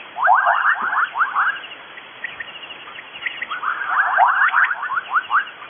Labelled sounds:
Common Quail (Coturnix coturnix)
- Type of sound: call
- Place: Klerksdorp, Southern DC, North West, South Africa
- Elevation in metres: 1400
- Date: 2019-02-16 05:30
- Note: Bird calling from long grass next to small dam